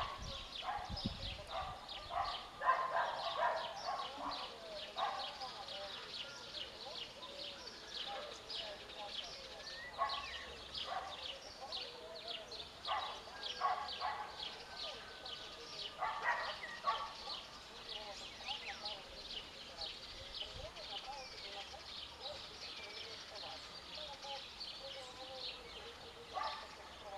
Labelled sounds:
Eurasian Tree Sparrow (Passer montanus)